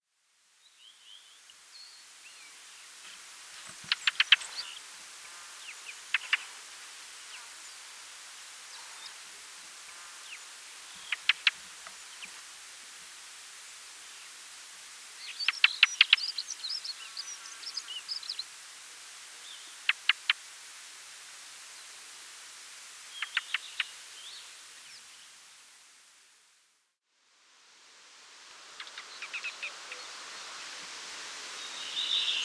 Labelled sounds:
Ring Ouzel (Turdus torquatus)
- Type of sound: alarm call
- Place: Malga San Giorgio, Lessinia, Verona, Veneto, Italy
- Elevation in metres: 1500
- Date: 2013-05-12 07:30
- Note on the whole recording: PICTURE